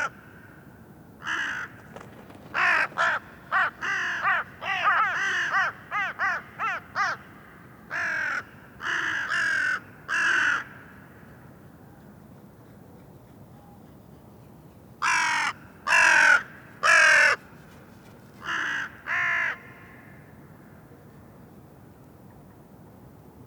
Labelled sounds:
Carrion Crow (Corvus corone)
- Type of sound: call